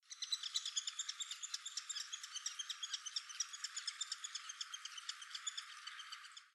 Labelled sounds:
Hairy Woodpecker (Leuconotopicus villosus)
- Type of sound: call
- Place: Burgoyne Rd, Saratoga Co., NY, United States
- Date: 2011-08-12 10:00
- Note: Two Hairy Woodpeckers on a snag-some sort of discussion about ?